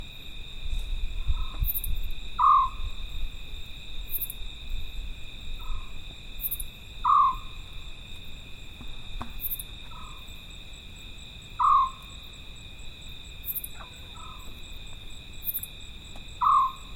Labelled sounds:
African Scops Owl (Otus senegalensis)
- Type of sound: call
- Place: Manyoni, Singida, Tanzania
- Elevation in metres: 1400
- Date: 2014-07-26 22:10